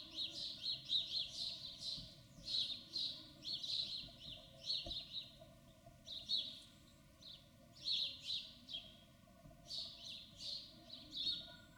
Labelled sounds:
House Sparrow (Passer domesticus)